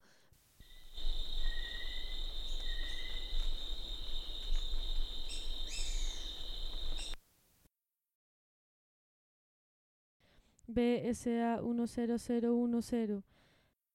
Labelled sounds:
Little Tinamou (Crypturellus soui)
- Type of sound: song
- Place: Inspección de Policía Virolín Cuchilla de la Vieja (Costilla del Fara), Virolín, Charalá, Santander, Colombia
- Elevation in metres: 1750